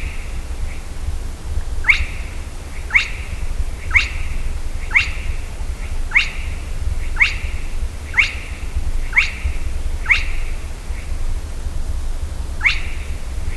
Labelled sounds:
Spotted Crake (Porzana porzana)
- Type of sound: song